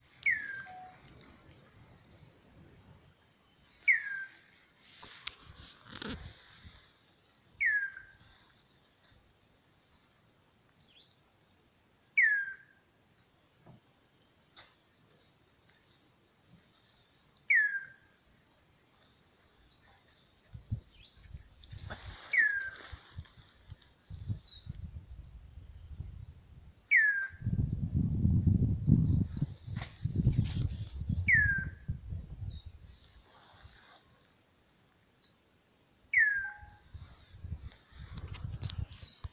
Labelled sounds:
Chestnut-crowned Antpitta (Grallaria ruficapilla)
- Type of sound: alarm call
- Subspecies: ruficapilla
- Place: Puerta de Rayo, Subachoque, Cundinamarca, Colombia
- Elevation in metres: 3100
- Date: 2019-03-07 12:00